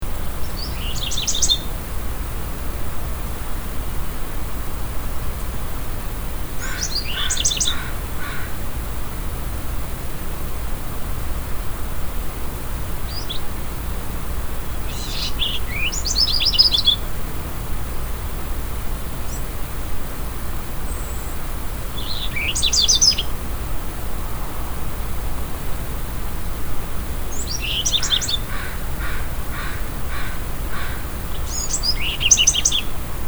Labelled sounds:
Bewick's Wren (Thryomanes bewickii)
- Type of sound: song
- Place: UBC campus, north shore, Vancouver, BC, Canada
- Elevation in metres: 50
- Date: 2009-07-27 5:45